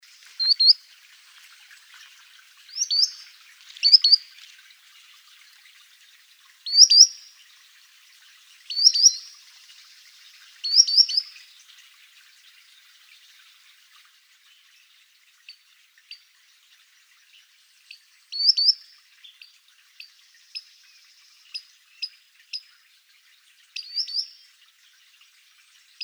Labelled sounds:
Solitary Sandpiper (Tringa solitaria)
- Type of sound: call
- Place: Pipeline Mainline Road, Fort Nelson, British Columbia, Canada
- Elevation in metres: 300
- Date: 2014-06-17 08:06
- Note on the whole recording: at least three present in this marsh, alarmed by my presence at close range; interval shortened at 2:30